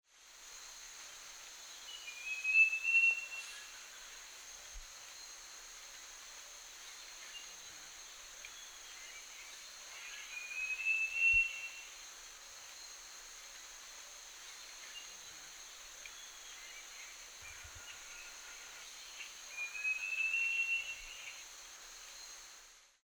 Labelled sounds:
Scaly-breasted Illadopsis (Illadopsis albipectus)
- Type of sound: song
- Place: Kirimia, Semuliki National Park, Bundibugyo, Western Region, Uganda
- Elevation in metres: 700
- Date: 2015-03-07 08:56